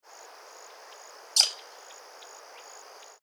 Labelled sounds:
Blue Coua (Coua caerulea)
- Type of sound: call
- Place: Ranomafana National Park, Madagascar
- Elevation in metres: 950
- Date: 2019-08-11